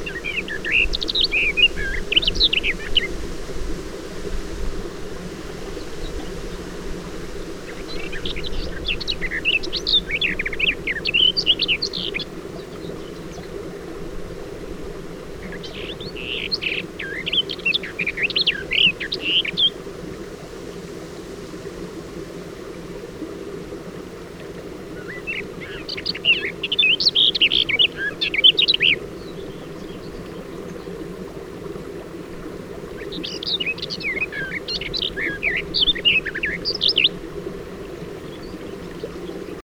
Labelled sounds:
Garden Warbler (Sylvia borin)
- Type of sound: song